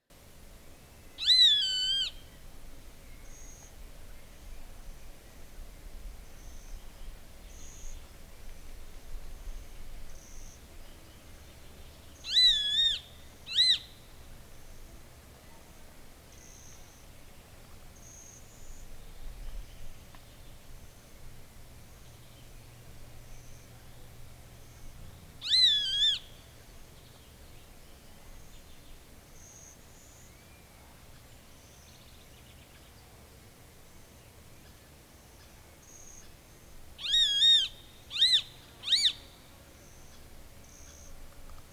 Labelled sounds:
Roadside Hawk (Rupornis magnirostris)
- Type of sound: song
- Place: Ecoparque Los Besotes, Valledupar, Cesar, Colombia
- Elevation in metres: 500
- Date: 2002-07-11